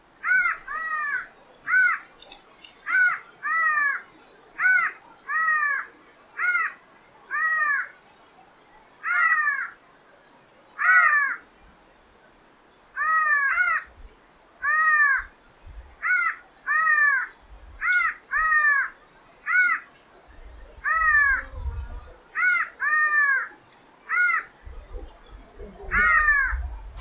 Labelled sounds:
Variable Antshrike (Thamnophilus caerulescens)
- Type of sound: duet
- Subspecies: aspersiventer
- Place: Siberia, Santa Cruz, Bolivia
- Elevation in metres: 2500
- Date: 2021-03-15 11:38